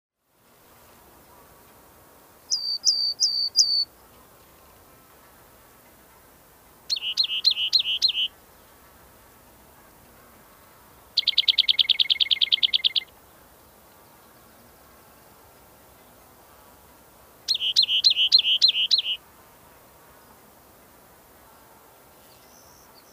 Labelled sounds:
Rock Wren (Salpinctes obsoletus)
- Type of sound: song
- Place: Otay Mountain, near Dulzura, San Diego County, California, United States
- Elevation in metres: 1000
- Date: 2013-03-20 11:48